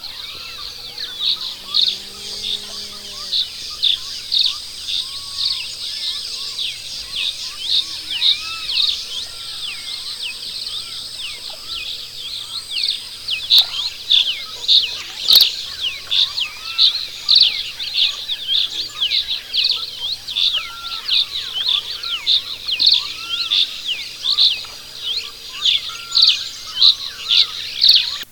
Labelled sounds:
Grey-breasted Martin (Progne chalybea)
- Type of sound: call
- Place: South of Pixaim, Mato Grosso, Brazil
- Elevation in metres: 115
- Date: 1993-11-19